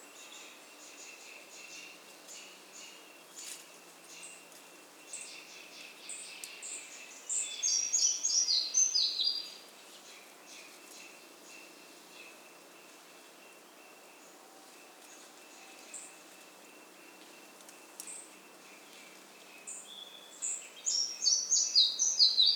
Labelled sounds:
Red-breasted Flycatcher (Ficedula parva)
- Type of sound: song